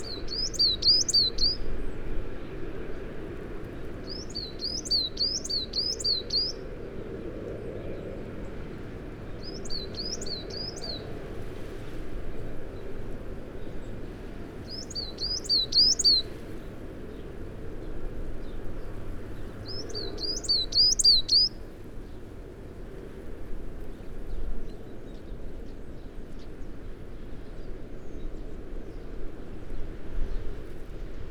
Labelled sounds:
Coal Tit (Periparus ater)
- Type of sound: call
- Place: Ryedale District (near Helperthorpe), North Yorkshire, England, United Kingdom
- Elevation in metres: 80
- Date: 2018-03-02 08:01